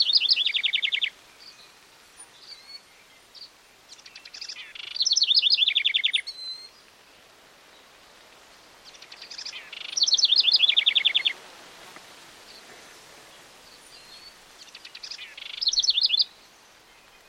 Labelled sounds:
House Wren (Troglodytes aedon)
- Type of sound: song